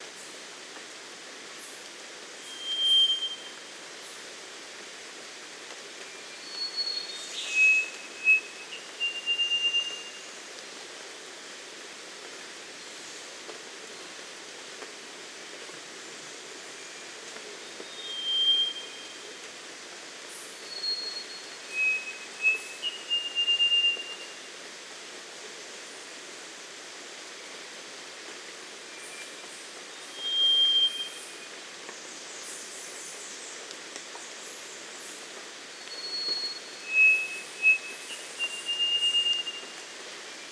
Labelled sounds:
Rufous-throated Solitaire (Myadestes genibarbis)
- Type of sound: song
- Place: Edmond Forest Reserve, St Lucia
- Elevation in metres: 420
- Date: 2005-07-09 11:00